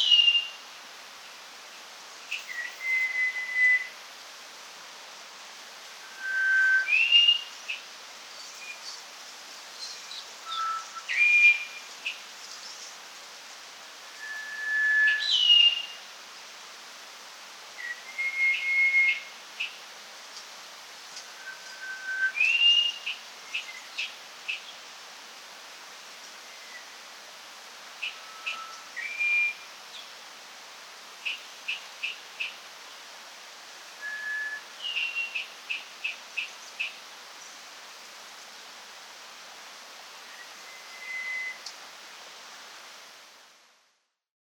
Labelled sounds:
Bougainville Bush Warbler (Horornis haddeni)
- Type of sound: song